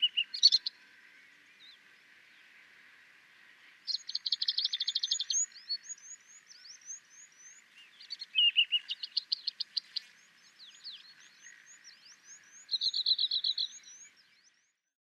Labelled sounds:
Sykes's Lark (Galerida deva)
- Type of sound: song